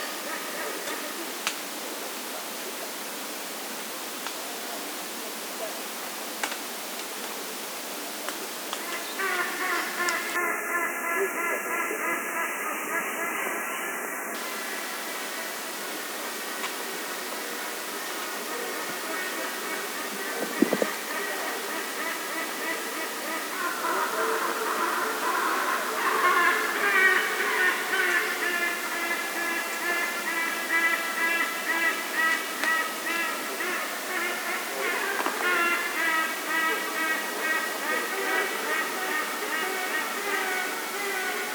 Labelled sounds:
Silvery-cheeked Hornbill (Bycanistes brevis)
- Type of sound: call